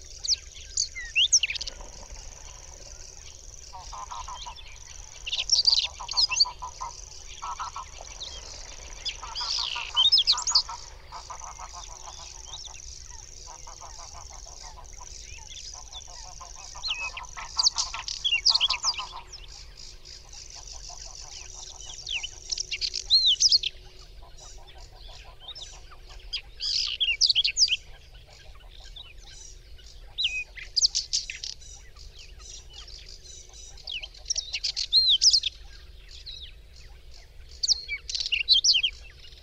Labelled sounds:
Whinchat (Saxicola rubetra)
- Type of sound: song